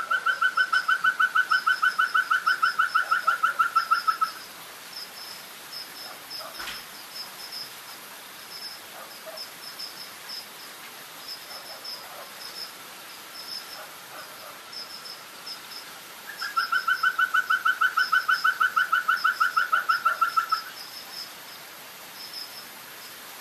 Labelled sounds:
Pacific Pygmy Owl (Glaucidium peruanum)
- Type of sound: song